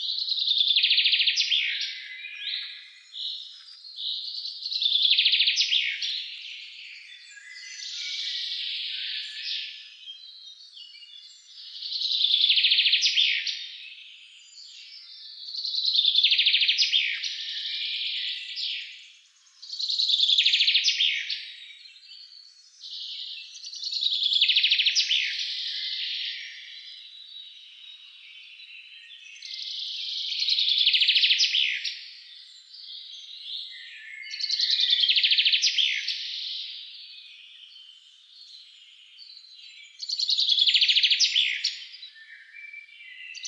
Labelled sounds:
Common Chaffinch (Fringilla coelebs)
- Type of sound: song